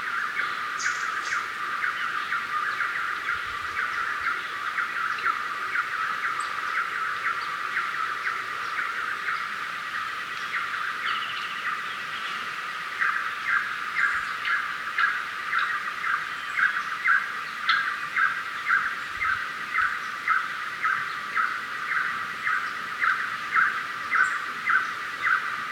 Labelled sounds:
Chestnut Wood Quail (Odontophorus hyperythrus)
- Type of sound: duet